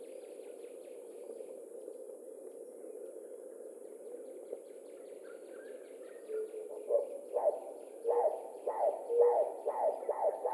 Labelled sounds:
Tambourine Dove (Turtur tympanistria)
- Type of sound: song